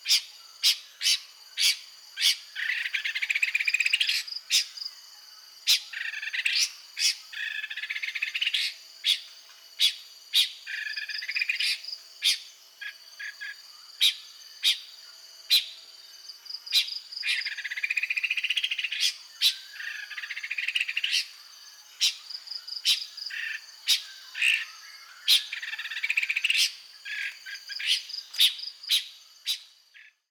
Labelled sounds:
Abbott's Babbler (Malacocincla abbotti)